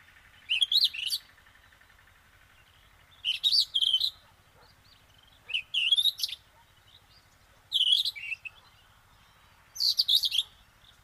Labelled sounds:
Rufous-tailed Scrub Robin (Cercotrichas galactotes)
- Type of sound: song